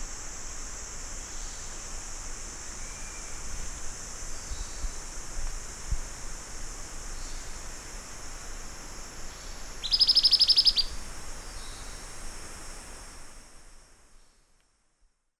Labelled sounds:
Blue-crowned Manakin (Lepidothrix coronata)
- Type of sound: call